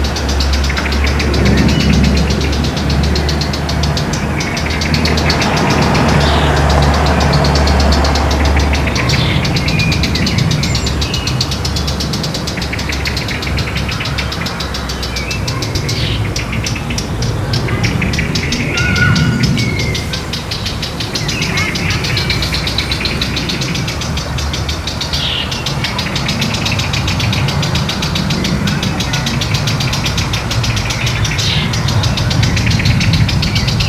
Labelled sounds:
Eurasian Blackcap (Sylvia atricapilla)
- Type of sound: alarm call